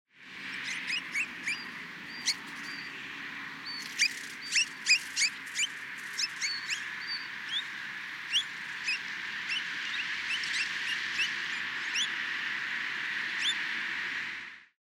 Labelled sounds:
Great Rosefinch (Carpodacus rubicilla)
- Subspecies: severtzovi